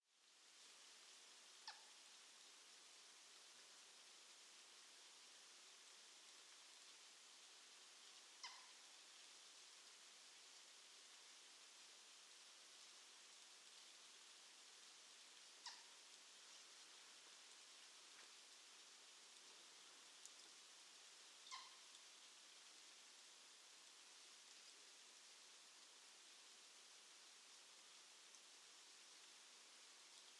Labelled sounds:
Boreal Owl (Aegolius funereus)
- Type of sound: call
- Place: Pallars Sobirà (near Llavorsí), Lérida, Cataluña, Spain
- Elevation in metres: 950
- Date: 2020-09-12 02:00
- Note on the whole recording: The provided location is approximate to avoid possible disturbances